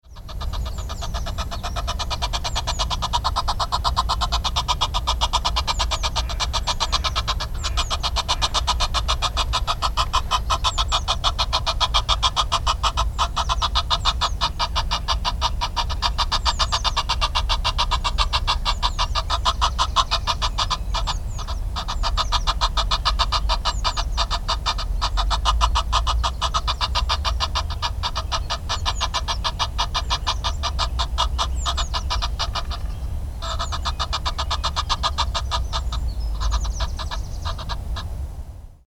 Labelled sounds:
Egyptian Goose (Alopochen aegyptiaca)
- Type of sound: call
- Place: Wanstead Park, Greater London, United Kingdom
- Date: 2011-03-05 08:30
- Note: Calls of a male on a tree stump